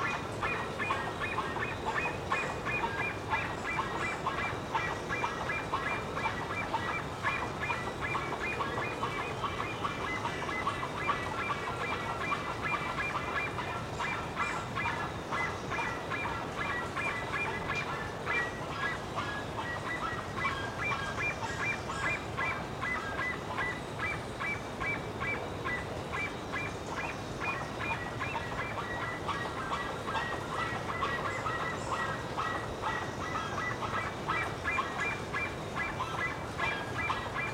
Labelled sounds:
Cauca Guan (Penelope perspicax)
- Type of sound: alarm call